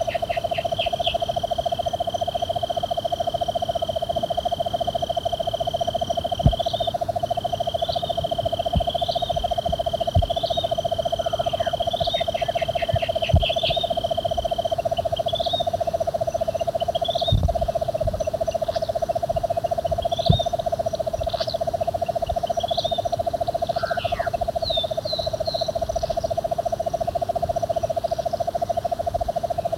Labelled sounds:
Lesser Nighthawk (Chordeiles acutipennis)
- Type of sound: song